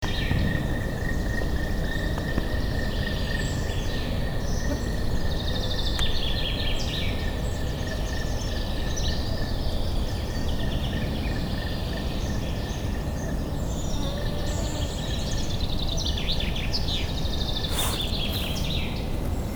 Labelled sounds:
Black Woodpecker (Dryocopus martius)
- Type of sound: call
- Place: Zvenigovsky District, Mari El Republic, Russian Federation
- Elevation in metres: 70
- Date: 2014-05-22 08:00